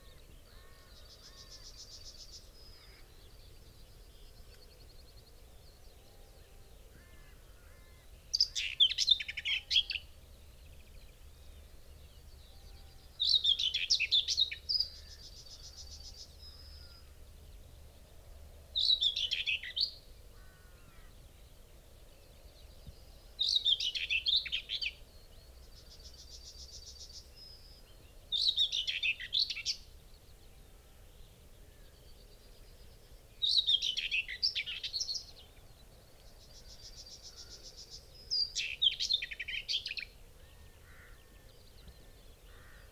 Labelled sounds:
Common Whitethroat (Curruca communis)